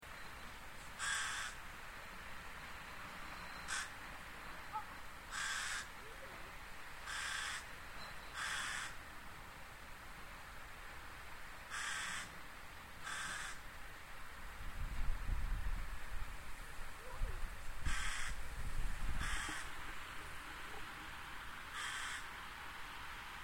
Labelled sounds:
Carrion Crow (Corvus corone)
- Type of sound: begging call
- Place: Kijfhoek, Meijendel, Zuid-Holland, Netherlands
- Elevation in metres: 0
- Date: 2009-07-08 17:30
- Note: a juv (fully grown) seemingly begging from its parents up in a tree